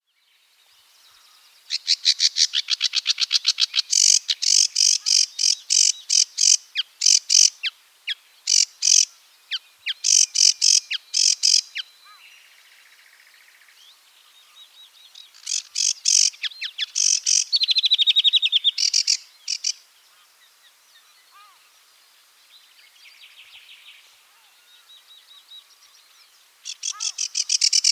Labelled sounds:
Sedge Warbler (Acrocephalus schoenobaenus)
- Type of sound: song
- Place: Schiermonnikoog, Schiermonnikoog, Friesland, Netherlands
- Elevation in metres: 10
- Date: 2015-05-02 09:00